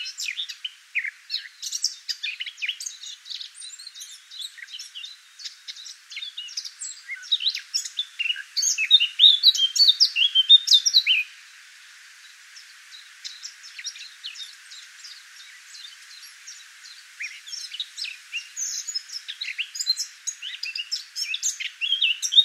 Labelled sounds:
Eurasian Blackcap (Sylvia atricapilla)
- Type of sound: song